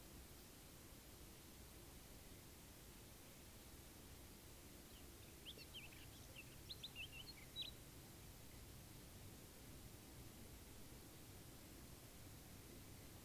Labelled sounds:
Eurasian Blackcap (Sylvia atricapilla)
- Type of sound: nocturnal flight call, subsong
- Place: North Leigh, Oxfordshire., United Kingdom
- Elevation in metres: 140
- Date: 2020-04-19 01:00